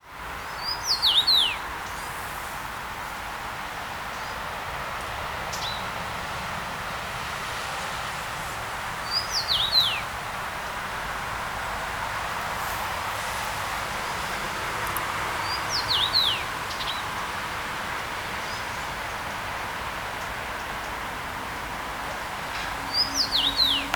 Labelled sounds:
Common Rosefinch (Carpodacus erythrinus)
- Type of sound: song
- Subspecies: erythrinus
- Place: Rīga, Rīgas pilsēta, Riga, Latvia
- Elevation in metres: 10
- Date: 2017-06-26 07:00